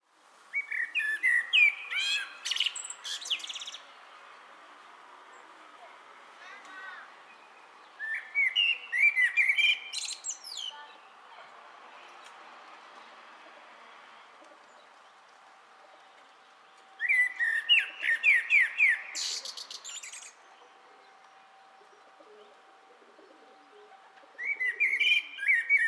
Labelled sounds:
Common Blackbird (Turdus merula)
- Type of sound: song
- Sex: male
- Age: adult
- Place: Kudowa-Zdrój, Powiat kłodzki, Województwo dolnośląskie, Poland
- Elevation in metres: 380
- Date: 2023-05-31 17:30
- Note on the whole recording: city, on the roof